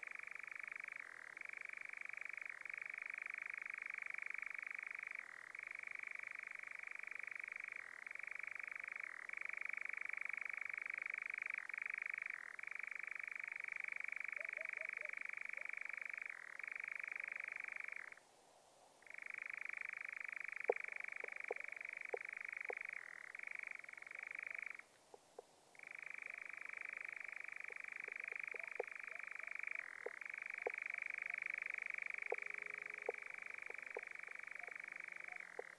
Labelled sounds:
European Nightjar (Caprimulgus europaeus)
- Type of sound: song